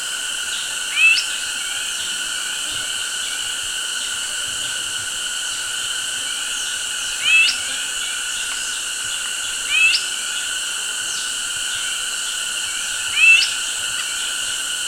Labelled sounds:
Olive Bulbul (Iole viridescens)
- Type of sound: song